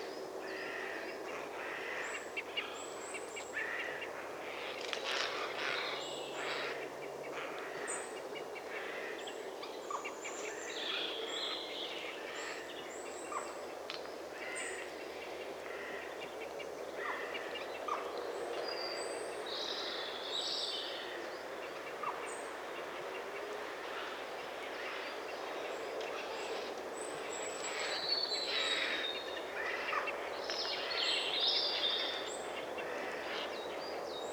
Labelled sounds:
Eurasian Jay (Garrulus glandarius)